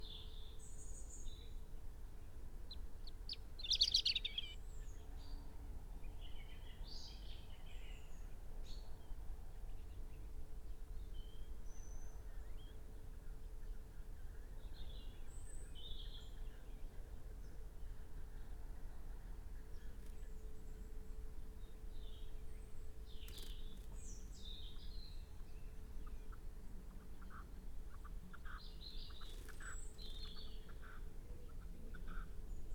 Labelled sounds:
European Robin (Erithacus rubecula)
- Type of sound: song
- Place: Ryedale District (near West Lutton), North Yorkshire, England, United Kingdom
- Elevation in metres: 100
- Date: 2017-01-30 08:30